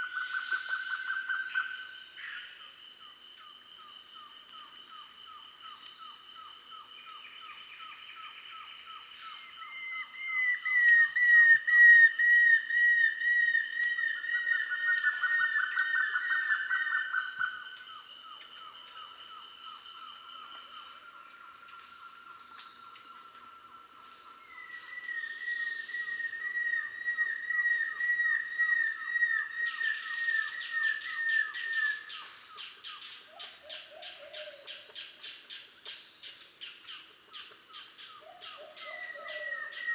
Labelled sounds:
Black-throated Antshrike (Frederickena viridis)
- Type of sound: song